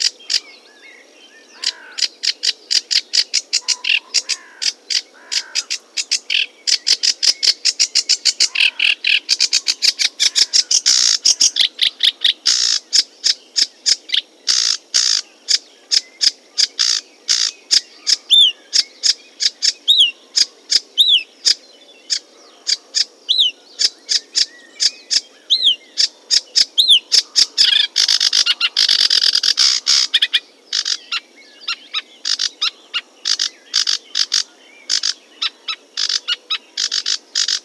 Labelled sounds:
Sedge Warbler (Acrocephalus schoenobaenus)
- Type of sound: song